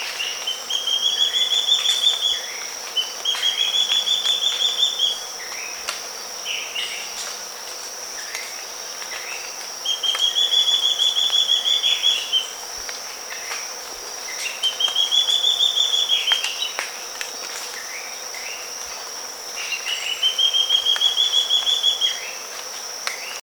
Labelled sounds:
Tiny Hawk (Accipiter superciliosus)
- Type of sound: canto